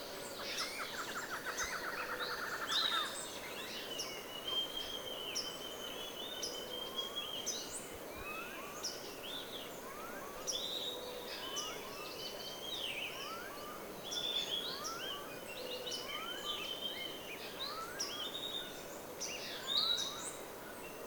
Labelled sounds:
Barred Antshrike (Thamnophilus doliatus)
- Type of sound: song
- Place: Bosque de Don Gregorio, Vereda Caribabare, Tame, Arauca, Colombia
- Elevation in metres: 280
- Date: 2015-03-28 06:20